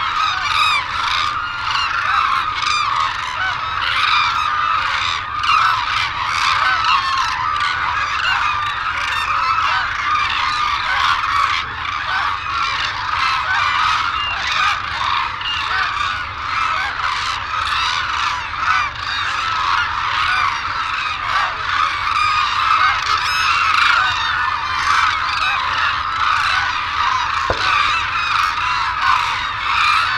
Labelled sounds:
Hooded Crane (Grus monacha)